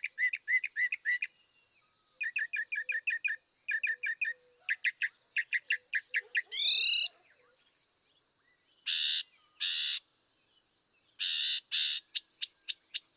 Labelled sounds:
Northern Mockingbird (Mimus polyglottos)